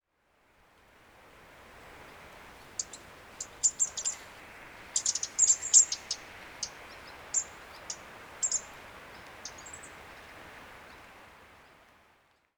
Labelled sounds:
Fire-breasted Flowerpecker (Dicaeum ignipectus)
- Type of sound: call
- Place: Heilongtan Park, Lijiang, Yunnan, China
- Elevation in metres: 2400
- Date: 2021-07-12 11:53